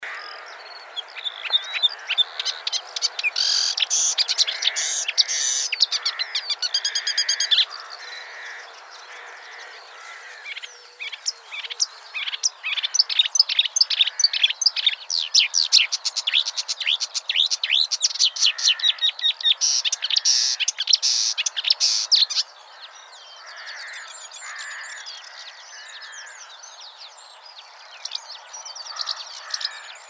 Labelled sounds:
Marsh Warbler (Acrocephalus palustris)
- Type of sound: song
- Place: Kelling Water Meadows, Norfolk, England, United Kingdom
- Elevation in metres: 0
- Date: 2021-06-13 05:16